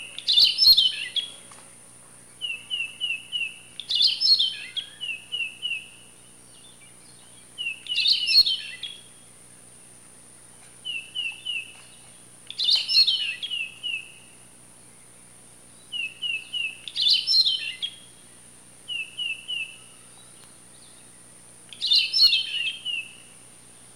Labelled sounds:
Black-headed Nightingale-Thrush (Catharus mexicanus)
- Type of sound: song
- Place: El Naranjo area, San Luis Potosí, Mexico
- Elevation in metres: 200
- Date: 2000-06-06 14:00
- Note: ID certainty 100%. (Archiv. tape 104 side B track 27 seq. A)